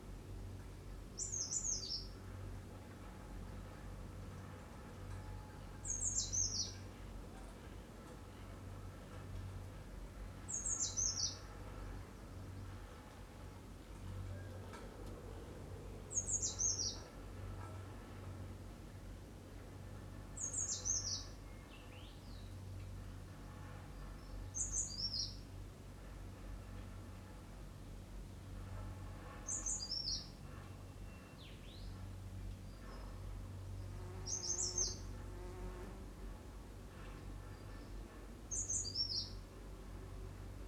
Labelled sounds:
Ashy-throated Warbler (Phylloscopus maculipennis)
- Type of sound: song
- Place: Wawu Shan (summit), Sichuan, China
- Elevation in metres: 1700
- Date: 2022-06-08 16:22